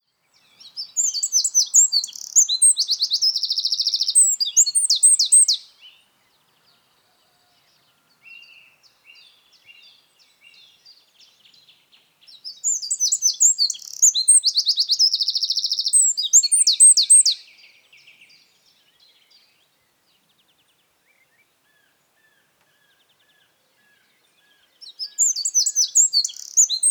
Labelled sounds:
Eurasian Wren (Troglodytes troglodytes)
- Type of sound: song
- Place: Vaour, Tarn, Occitanie, France
- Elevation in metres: 420
- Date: 2018-04-15 11:00
- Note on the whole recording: Same bird as XC521557 and XC521559. High-pass filtered (1000Hz, 6dB)